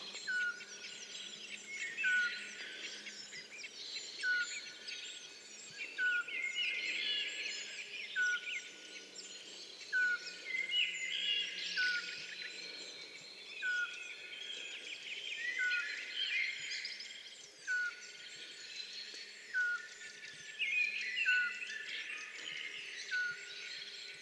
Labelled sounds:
Eurasian Pygmy Owl (Glaucidium passerinum)
- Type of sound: song
- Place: Les Piards, Jura, Bourgogne-Franche-Comté, France
- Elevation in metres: 950
- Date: 2021-03-24 19:00